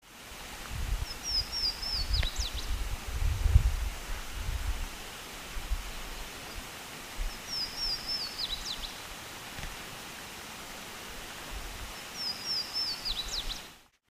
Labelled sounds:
Louisiana Waterthrush (Parkesia motacilla)
- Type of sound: song
- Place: Lost Maples SNA, Bandera County, Texas, United States